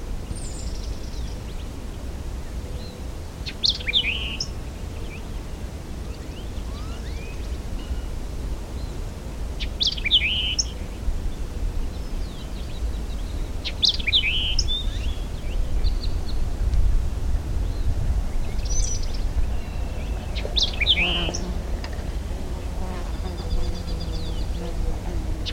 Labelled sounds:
White-eyed Vireo (Vireo griseus)
- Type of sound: song